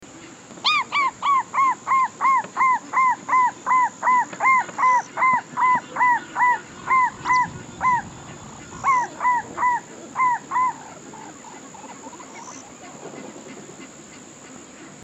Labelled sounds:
African Jacana (Actophilornis africanus)
- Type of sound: call
- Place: Lake Manyara National Park, road loop to lake, Babati, Arusha, Tanzania
- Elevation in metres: 950
- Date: 2017-10-31 07:42